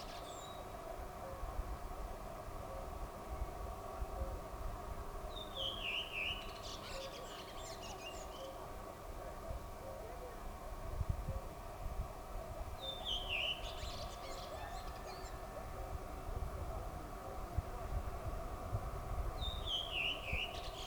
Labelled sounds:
Redwing (Turdus iliacus)
- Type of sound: song